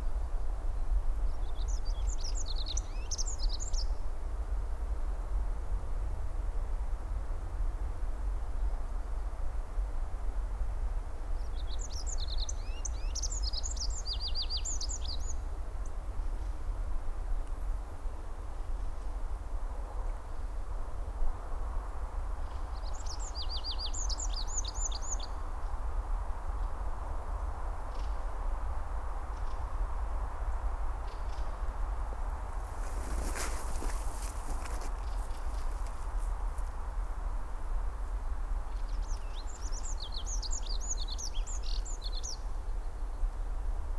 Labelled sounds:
Olive-backed Pipit (Anthus hodgsoni)
- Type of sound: song